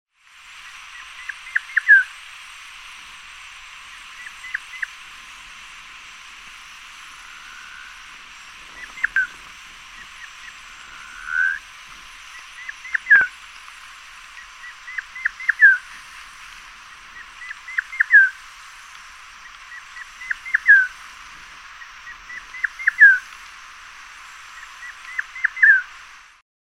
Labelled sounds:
Least Nighthawk (Chordeiles pusillus)
- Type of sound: song
- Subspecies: esmeraldae
- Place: Junglaven area, Amazonas, Venezuela
- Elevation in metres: 100
- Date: 1993-11-01
- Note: Presumably subspecies esmeraldae which apparently is vocally quite distinctive! (Archiv. tape 5 side B track 36 seq. A)